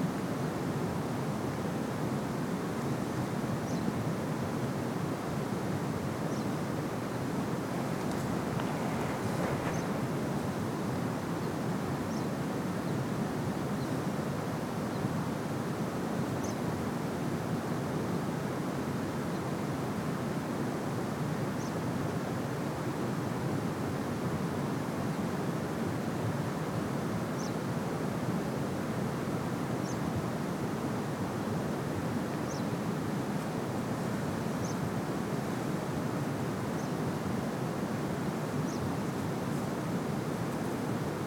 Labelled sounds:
Pallas's Reed Bunting (Emberiza pallasi)
- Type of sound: alarm call